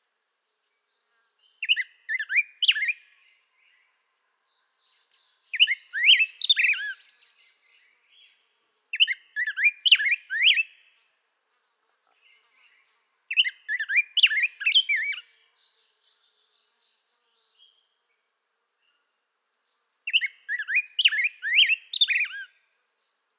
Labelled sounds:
Yellow Grosbeak (Pheucticus chrysopeplus)